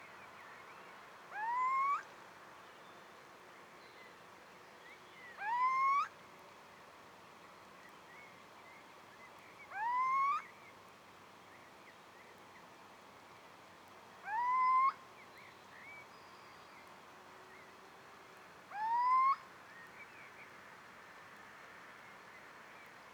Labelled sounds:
Little Owl (Athene noctua)
- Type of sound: song
- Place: Villepreux, Yvelines, Île-de-France, France
- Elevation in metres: 80
- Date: 2020-03-17 05:30